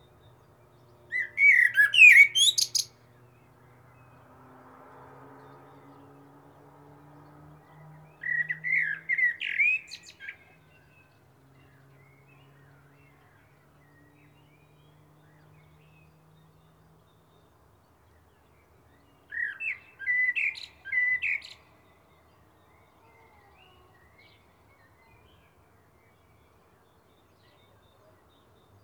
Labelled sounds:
Common Blackbird (Turdus merula)
- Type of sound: song